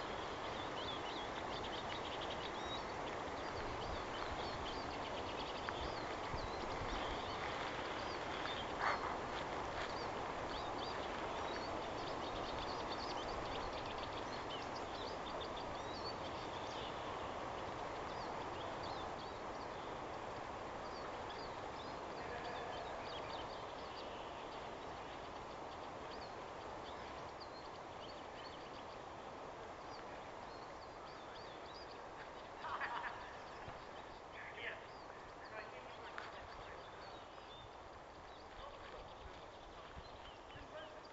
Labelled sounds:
Eurasian Siskin (Spinus spinus)
- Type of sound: song